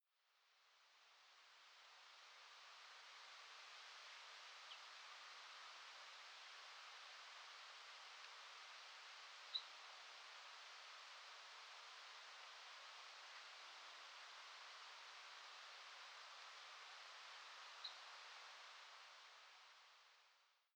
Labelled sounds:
Ortolan Bunting (Emberiza hortulana)
- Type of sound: flight call, nocturnal flight call
- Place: Arnhem, Arnhem, Gelderland, Netherlands
- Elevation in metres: 10
- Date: 2018-08-31 01:08